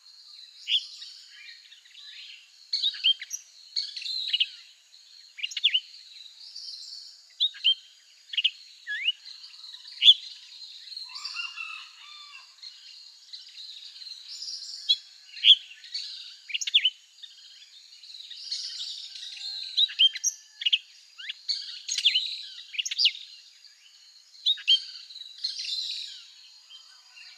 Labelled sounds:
Hooded Oriole (Icterus cucullatus)
- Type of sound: dawn song